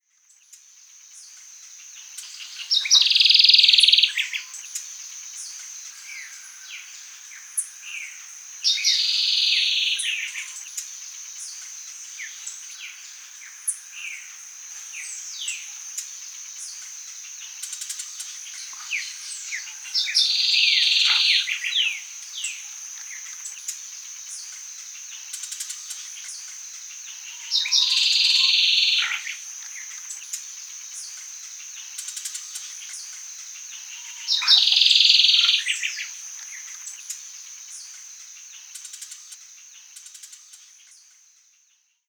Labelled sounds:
House Wren (Troglodytes aedon)
- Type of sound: song
- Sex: male
- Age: adult
- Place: Victoria, Caldas, Colombia
- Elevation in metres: 850
- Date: 2022-07-03 06:47